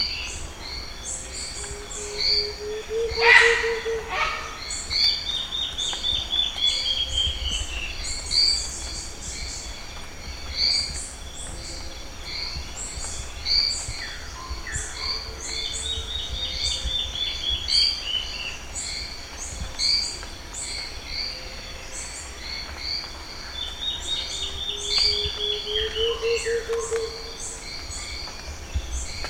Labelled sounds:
Variegated Antpitta (Grallaria varia)
- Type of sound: song
- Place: Novo Repartimento, Pará, Brazil
- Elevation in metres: 120
- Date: 2018-01-20 06:30